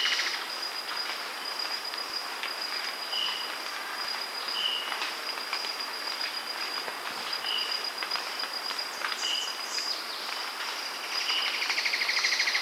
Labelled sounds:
Alagoas Foliage-gleaner (Philydor novaesi)